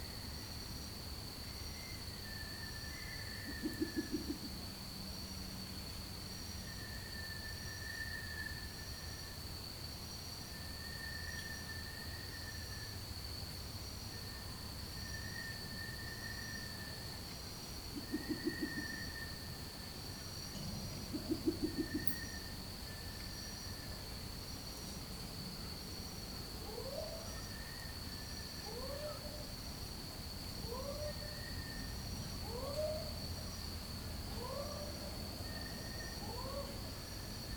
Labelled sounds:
Spectacled Owl (Pulsatrix perspicillata)
- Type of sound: song